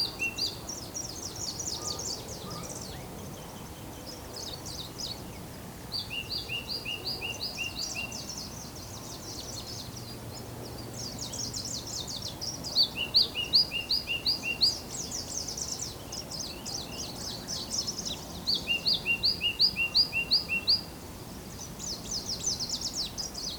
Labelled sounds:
Great Tit (Parus major)
- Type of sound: song